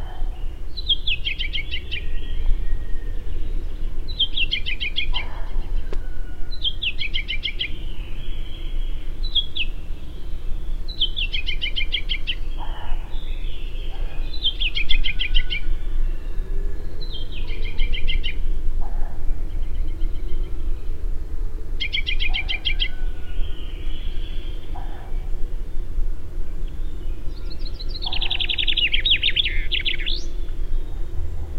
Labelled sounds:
Common Chaffinch (Fringilla coelebs)